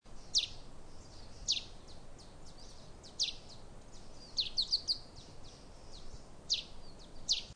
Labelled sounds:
Rufescent Prinia (Prinia rufescens)
- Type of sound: call
- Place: Doi Lang, Fang District, Chiang Mai, Thailand
- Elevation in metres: 1600
- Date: 2018-11-02 07:00